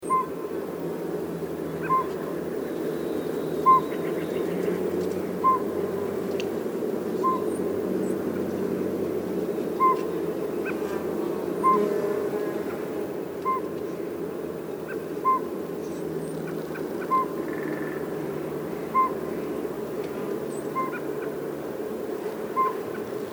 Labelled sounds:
Northern Pygmy Owl (Glaucidium californicum)
- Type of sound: call
- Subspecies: californicum
- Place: Calaveras Big Trees State Park (near Arnold), Calaveras County, California, United States
- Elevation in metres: 1500
- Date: 2015-03-19 09:05